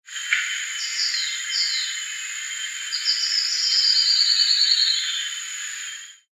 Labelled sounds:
Grey Elaenia (Myiopagis caniceps)
- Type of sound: song
- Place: Allpahuayo - Mishana Reserve, Loreto, Peru
- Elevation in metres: 120
- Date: 2010-07-21 14:00